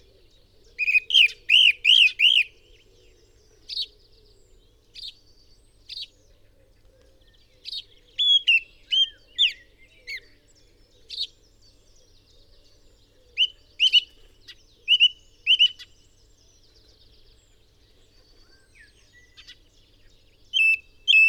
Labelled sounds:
Song Thrush (Turdus philomelos)
- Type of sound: song